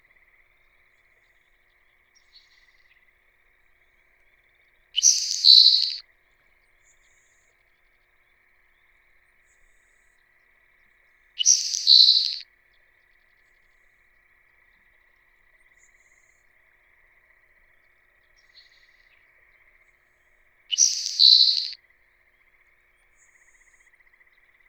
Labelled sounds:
Nelson's Sparrow (Ammospiza nelsoni)
- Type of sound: song